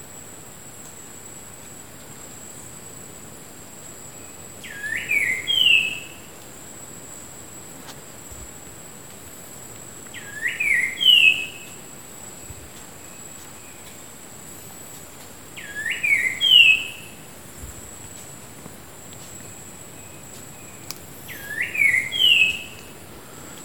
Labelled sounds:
Slate-colored Grosbeak (Saltator grossus)
- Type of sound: song